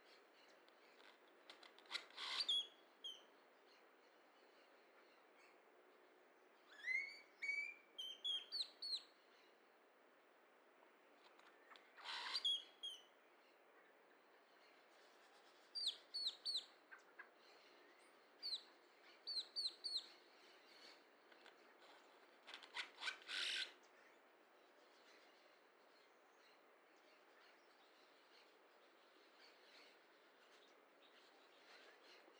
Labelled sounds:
Great-tailed Grackle (Quiscalus mexicanus)
- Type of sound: song